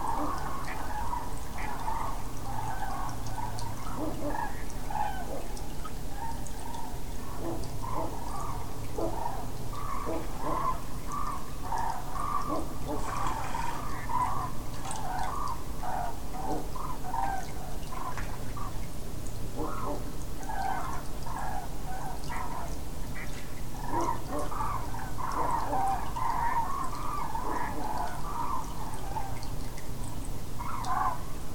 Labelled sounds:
Common Crane (Grus grus)